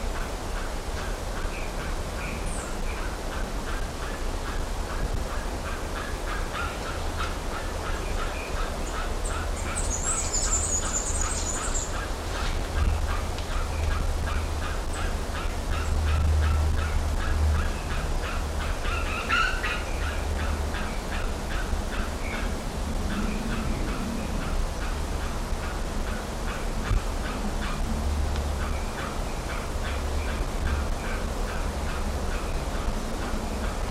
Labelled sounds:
Andean Guan (Penelope montagnii)